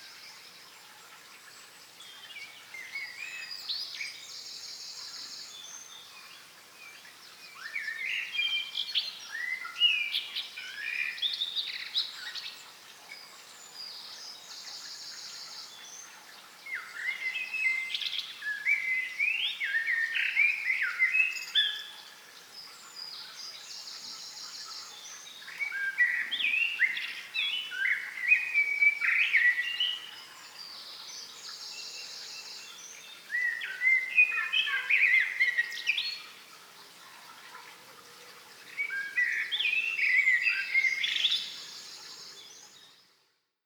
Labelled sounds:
Common Blackbird (Turdus merula)
- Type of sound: song